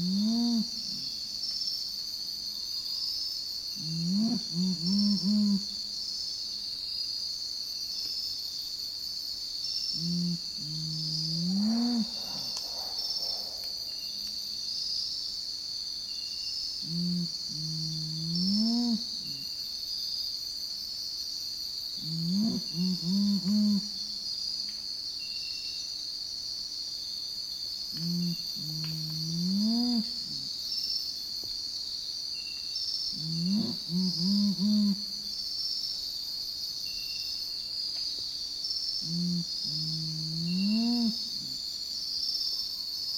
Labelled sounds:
Crestless Curassow (Mitu tomentosum)
- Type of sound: song